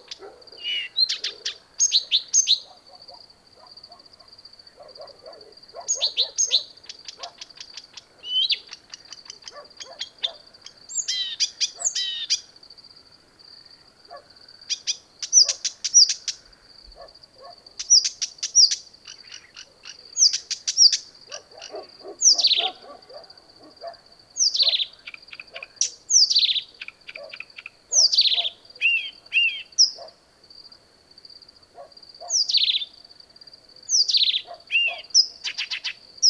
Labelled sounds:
Blyth's Reed Warbler (Acrocephalus dumetorum)
- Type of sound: song